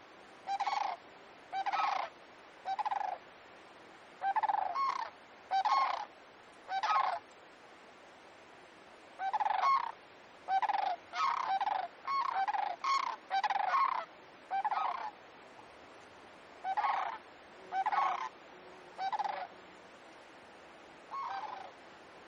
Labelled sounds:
Sandhill Crane (Antigone canadensis)
- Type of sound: call